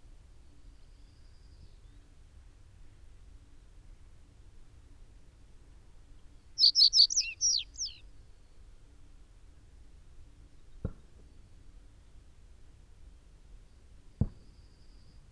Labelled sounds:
Common Reed Bunting (Emberiza schoeniclus)
- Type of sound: song